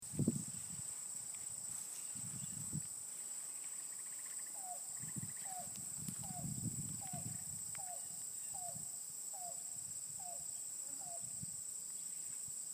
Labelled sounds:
Yellow-billed Cuckoo (Coccyzus americanus)
- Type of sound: call
- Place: Tama (near Burlington), Des Moines, Iowa, United States
- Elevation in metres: 220
- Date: 2015-08-30 11:00
- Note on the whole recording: Cooing from about 40ft up in an oak tree which I was about 30ft from the base of